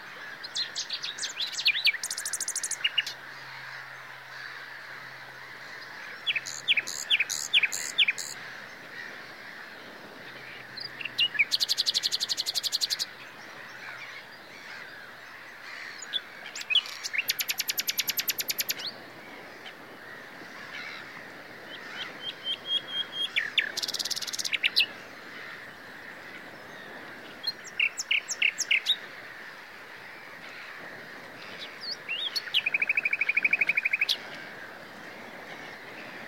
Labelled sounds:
Common Nightingale (Luscinia megarhynchos)
- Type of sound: song